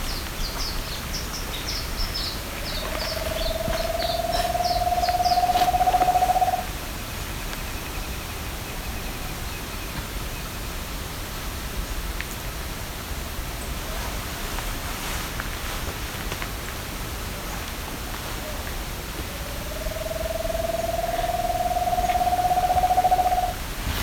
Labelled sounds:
Undulated Antpitta (Grallaria squamigera)
- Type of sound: song
- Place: Yanacocha reserve, Pichincha, Ecuador
- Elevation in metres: 4200
- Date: 2019-01-26 08:30
- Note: Bird along the trail in cloud forest